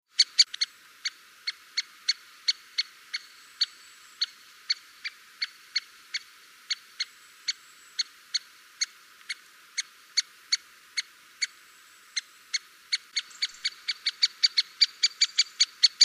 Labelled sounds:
Lesser Spotted Woodpecker (Dryobates minor)
- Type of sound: scold
- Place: Öasjön, Älgarås, Tibro, Västergötland, Sweden
- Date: 2008-10-05